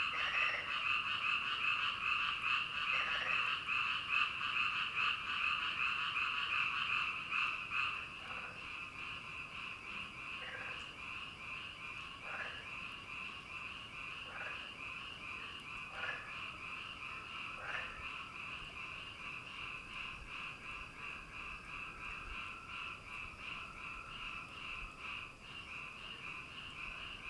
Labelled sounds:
Lemon-Yellow Tree Frog (Hyla savignyi)
- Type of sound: advertisement call